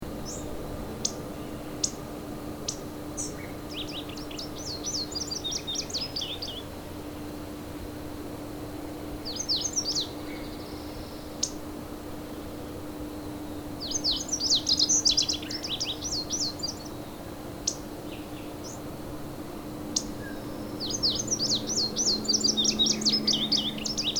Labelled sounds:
Indigo Bunting (Passerina cyanea)
- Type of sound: call, song
- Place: Eastside Bosque, So Valley, Bernalillo County, New Mexico, United States
- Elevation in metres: 1500
- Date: 2017-06-04 08:45
- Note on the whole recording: Bird was foraging in cottonwoods, mostly about 20-30 ft off the ground. Made tic sounds and sang. Sang once while in flight. Recorded with iPhone 6 and Sennheiser MKE 600 mic